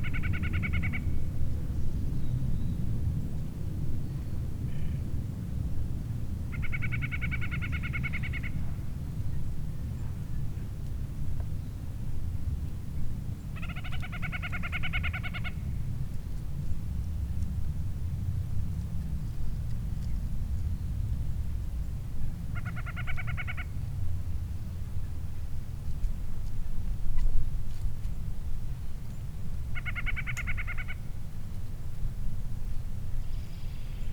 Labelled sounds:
White-breasted Nuthatch (Sitta carolinensis)
- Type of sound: call